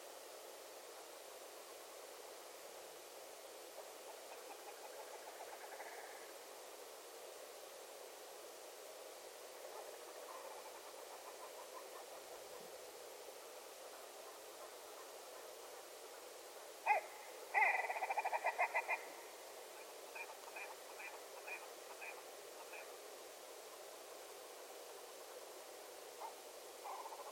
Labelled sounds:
Willow Ptarmigan (Lagopus lagopus)